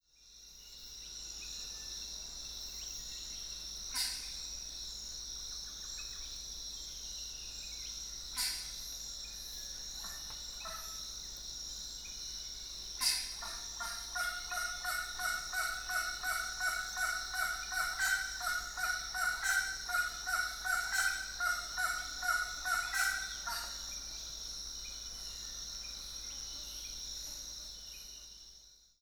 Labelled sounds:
Plumed Guineafowl (Guttera plumifera)
- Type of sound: alarm call
- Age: adult
- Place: Ouesso, Sangha, Congo (Brazzaville)
- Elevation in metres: 500
- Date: 2019-11-06 07:04
- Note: Same group of plumed guineafowl as my previous recording